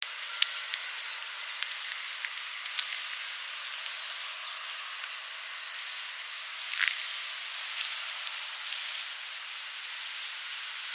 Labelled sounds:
Black-capped Chickadee (Poecile atricapillus)
- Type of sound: song
- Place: Kelley Point Park, North Portland, Multnomah County, Oregon, United States
- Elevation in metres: 10
- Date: 2020-03-19 12:51